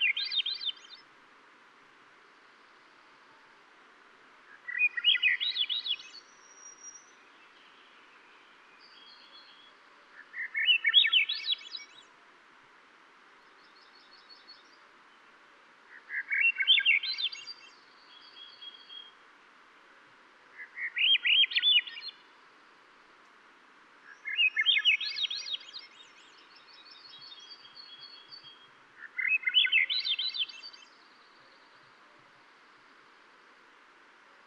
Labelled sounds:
Swainson's Thrush (Catharus ustulatus)
- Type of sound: song